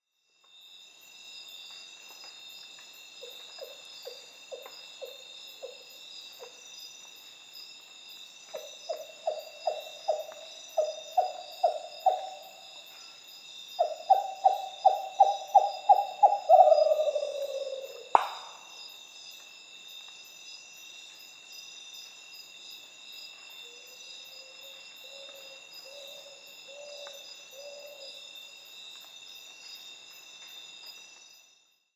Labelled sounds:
Marbled Frogmouth (Podargus ocellatus)
- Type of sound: song
- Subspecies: marmoratus
- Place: Old Coen Track, Iron Range National Park, Queensland, Australia
- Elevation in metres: 40
- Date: 2018-09-28 20:30